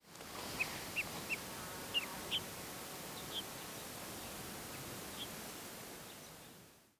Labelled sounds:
Bar-tailed Lark (Ammomanes cinctura)
- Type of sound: call
- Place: Bir Soltane, Matmata, Gabès, Tunisia
- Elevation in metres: 190
- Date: 2016-02-18 11:30